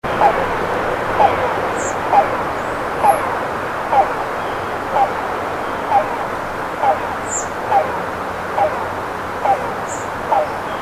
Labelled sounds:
Yellow-billed Cuckoo (Coccyzus americanus)
- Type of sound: song
- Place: United States Knoxville, Tennessee, United States
- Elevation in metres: 100
- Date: 2008-06-15